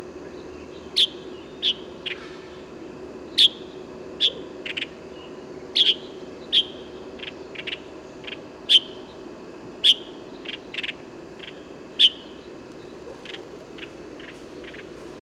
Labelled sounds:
Light-vented Bulbul (Pycnonotus sinensis)
- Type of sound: call
- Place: Botany Garden of Endemic Species Research Institude, Jiji Township, Nantou County, Taiwan Province, Taiwan
- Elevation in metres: 260
- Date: 2018-03-16 07:43
- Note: Telinga Stereo MK2 with Tascam DR-100MKIII ~15m far from microphone